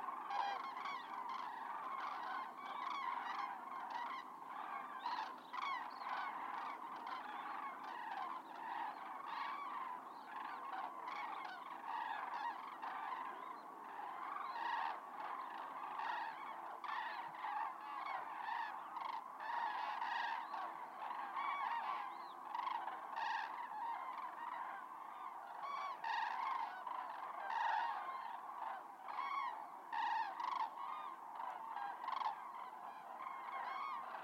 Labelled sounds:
Common Crane (Grus grus)